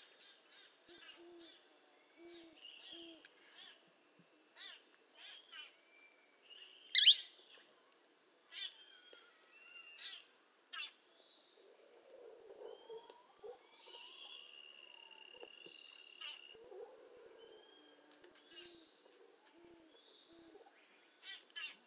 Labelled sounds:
Black-vented Oriole (Icterus wagleri)